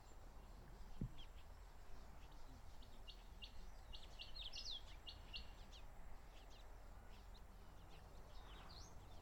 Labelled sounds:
Harlequin Quail (Coturnix delegorguei)
- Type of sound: call
- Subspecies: histrionica
- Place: Morro Peixe, Sao Tome
- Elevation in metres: 20
- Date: 2013-04-20 11:00
- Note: Found in farmland surrounded by grassland on the ground in pairs